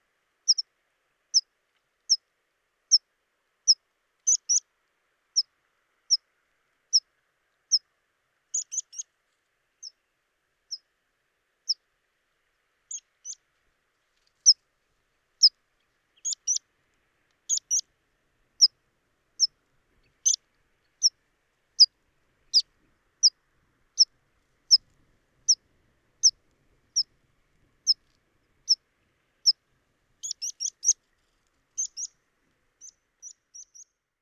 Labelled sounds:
Meadow Pipit (Anthus pratensis)